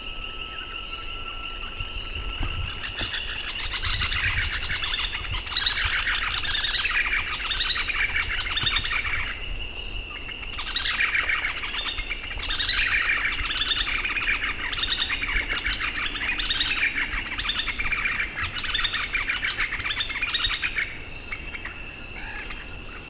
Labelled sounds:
Yellow-billed Nunbird (Monasa flavirostris)
- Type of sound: song